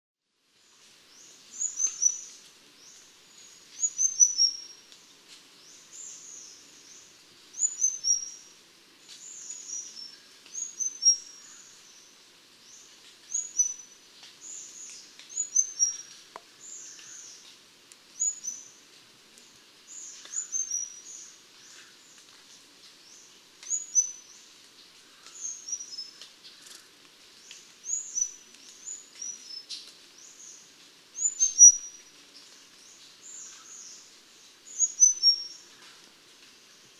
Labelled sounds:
Yellow-bellied Warbler (Abroscopus superciliaris)
- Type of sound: call
- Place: Mount Kinabalu lower slopes, Sabah, Borneo, Malaysia
- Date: 2017-02-03 08:00